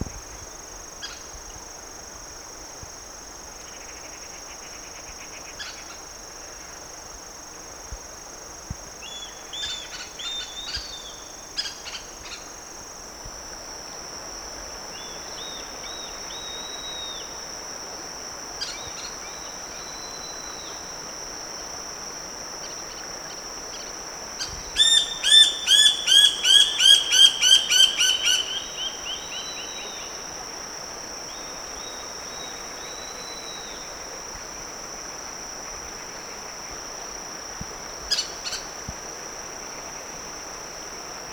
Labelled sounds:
Bay Woodpecker (Blythipicus pyrrhotis)